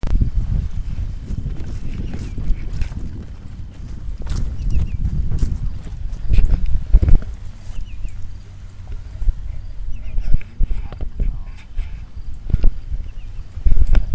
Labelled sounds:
Greater Yellowlegs (Tringa melanoleuca)
- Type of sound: call
- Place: Halifax, Halifax Regional Municipality, Nova Scotia, Canada
- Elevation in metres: 0
- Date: 2017-09-18 17:30